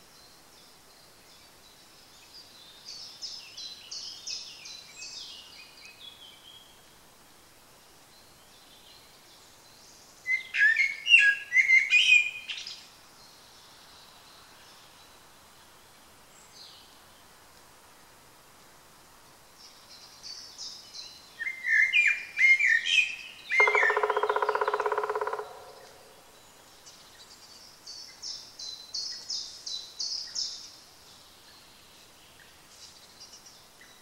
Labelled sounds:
Black Woodpecker (Dryocopus martius)